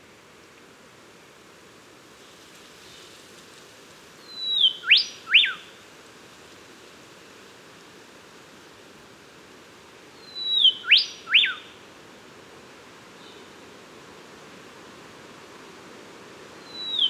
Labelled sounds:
Olive Whistler (Pachycephala olivacea)
- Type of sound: song